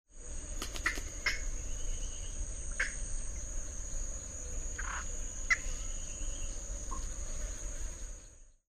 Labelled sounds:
Little Bittern (Ixobrychus minutus)